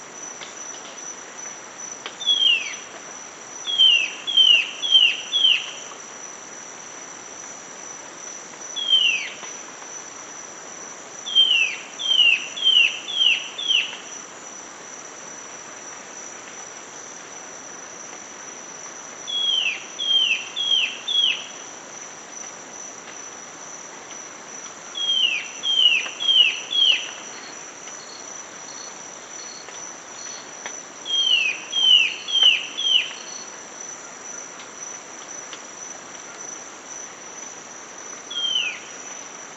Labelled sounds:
Slate-colored Antbird (Myrmelastes schistaceus)
- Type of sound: song
- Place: Tipishca, Sucumbios, Ecuador
- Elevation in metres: 280
- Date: 2014-06-15 09:30
- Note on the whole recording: Low down in dense understory about 50 m from a stream. In response to playback of its own song. Male